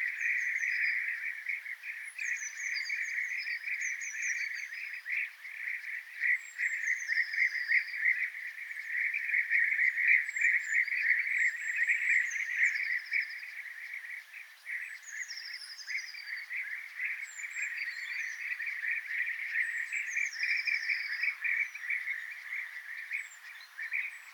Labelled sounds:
European Bee-eater (Merops apiaster)
- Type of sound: flight call